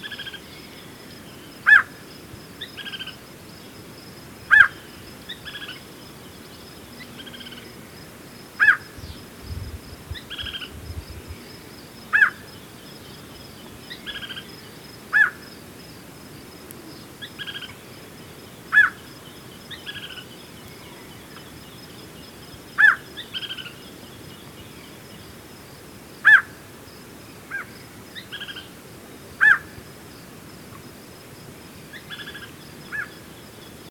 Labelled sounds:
Lined Antshrike (Thamnophilus tenuepunctatus)
- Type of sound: call